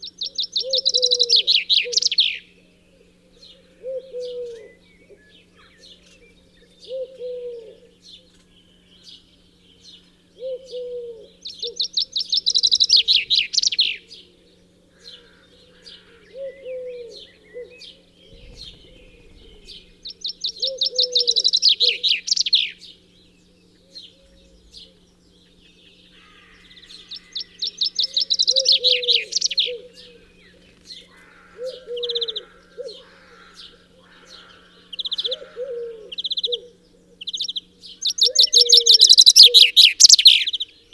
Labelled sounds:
Common Chaffinch (Fringilla coelebs)
- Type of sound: song